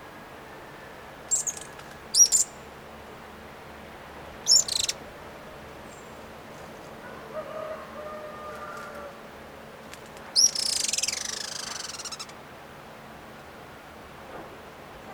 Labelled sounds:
Juan Fernandez Firecrown (Sephanoides fernandensis)
- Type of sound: call